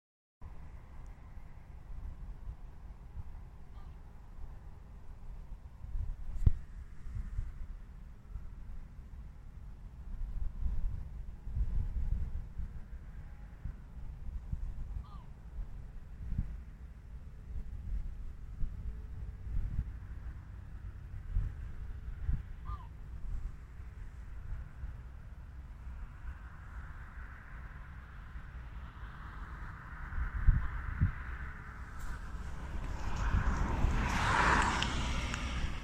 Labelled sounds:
Eurasian Bittern (Botaurus stellaris)
- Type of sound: nocturnal flight call
- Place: Rakvice, Břeclav District, South Moravian Region, Czech Republic
- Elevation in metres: 160
- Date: 2021-01-20 17:24